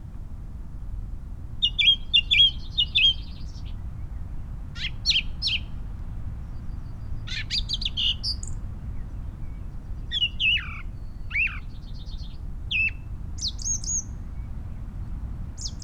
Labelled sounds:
Song Thrush (Turdus philomelos)
- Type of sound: song